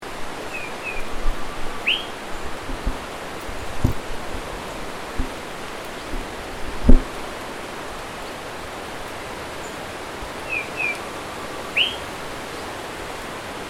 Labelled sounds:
Antioquia Wren (Thryophilus sernai)
- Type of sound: song
- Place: Liborina, Antioquia, Colombia
- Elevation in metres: 460
- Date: 2017-07-21 11:30
- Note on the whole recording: Different male from XC433486 and XC433483, in this case was recored in forest interior of dry forest but near to the cauca river. Recording distance was 20 meters